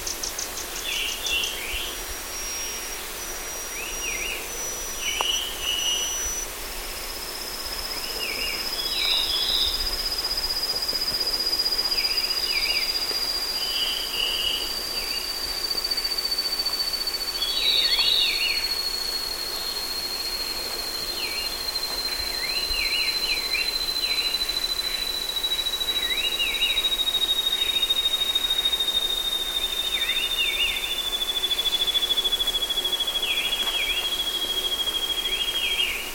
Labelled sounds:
Yellow-bellied Bush Warbler (Horornis acanthizoides)
- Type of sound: call, song
- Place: Foping Nature Reserve, Qinling Mountains, Shaanxi, China
- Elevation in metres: 1600
- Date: 2015-05-26 10:00